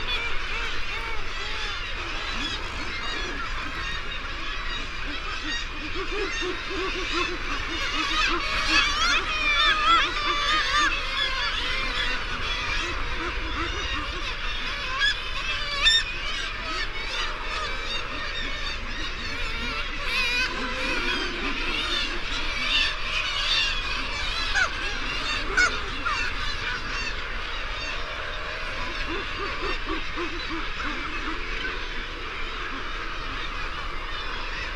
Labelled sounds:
Black-legged Kittiwake (Rissa tridactyla)